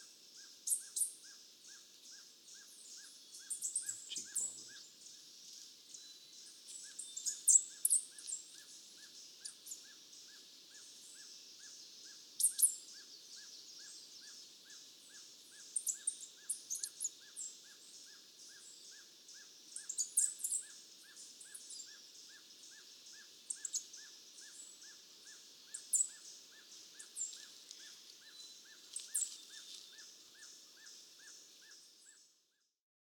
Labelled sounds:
Black-cheeked Warbler (Basileuterus melanogenys)
- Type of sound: song